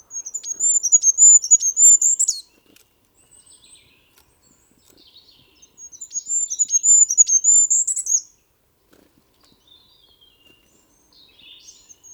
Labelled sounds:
Goldcrest (Regulus regulus)
- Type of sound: song